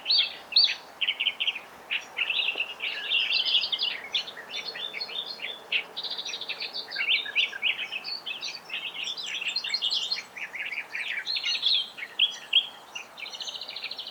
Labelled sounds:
Australian Reed Warbler (Acrocephalus australis)
- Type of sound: song